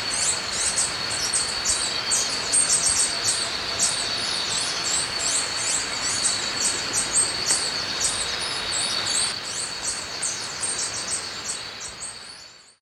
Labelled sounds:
White-tipped Sicklebill (Eutoxeres aquila)
- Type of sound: song